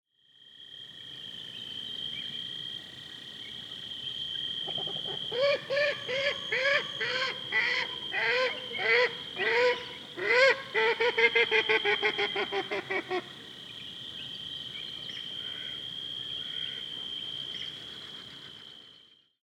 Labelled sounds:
Grey Teal (Anas gracilis)
- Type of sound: call
- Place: Mount Wood Homestead area, Sturt NP, New South Wales, Australia
- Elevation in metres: 130
- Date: 2020-08-28 20:30